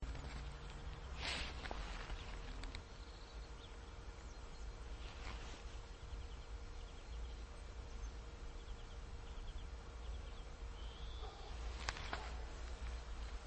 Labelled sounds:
European Greenfinch (Chloris chloris)
- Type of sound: song
- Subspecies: chloris
- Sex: male
- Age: adult
- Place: Gmina Kęty (near Kęty), Powiat oświęcimski, Małopolskie, Poland
- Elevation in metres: 280
- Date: 2022-03-05 14:30
- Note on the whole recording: singing from top of Larix tree